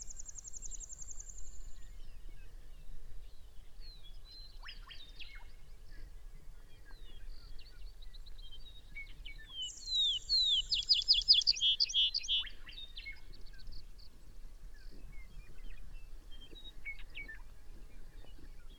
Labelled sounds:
Vesper Sparrow (Pooecetes gramineus)
- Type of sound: song